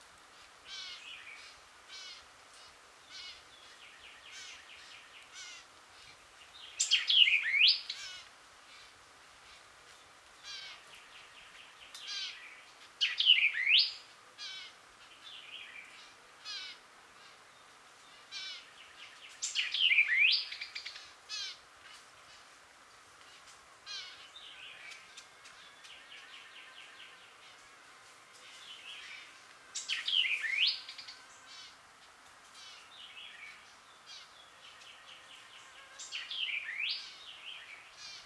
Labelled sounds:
White-eyed Vireo (Vireo griseus)